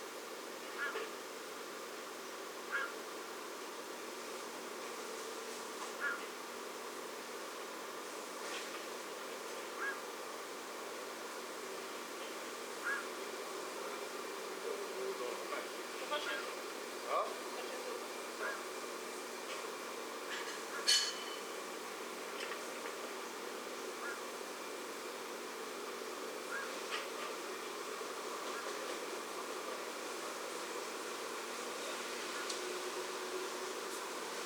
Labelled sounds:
Black-crowned Night Heron (Nycticorax nycticorax)
- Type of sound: nocturnal flight call